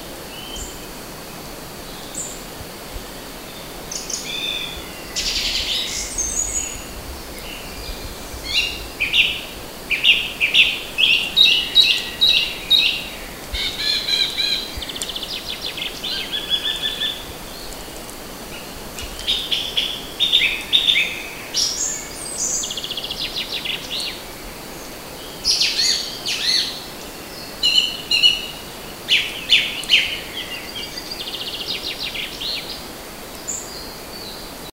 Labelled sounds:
Song Thrush (Turdus philomelos)
- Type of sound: song